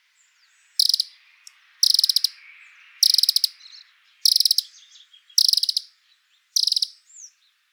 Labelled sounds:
Common Tody-Flycatcher (Todirostrum cinereum)
- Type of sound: song
- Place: Brotas, Brotas, São Paulo, Brazil
- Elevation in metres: 650
- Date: 2019-04-21 08:30